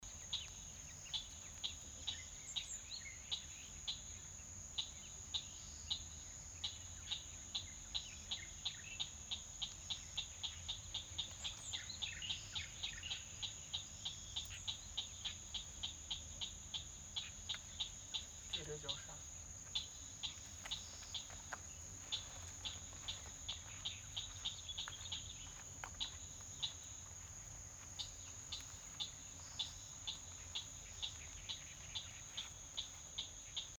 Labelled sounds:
Slaty-breasted Rail (Lewinia striata)
- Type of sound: song
- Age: adult
- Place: Hangzhou, Zhejiang, China
- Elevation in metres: 130
- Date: 2022-06-17 07:06